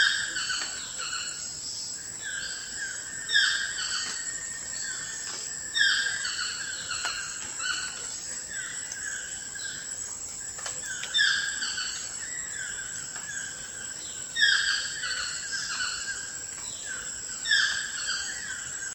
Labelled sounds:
Yellow-throated Toucan (Ramphastos ambiguus)
- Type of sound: song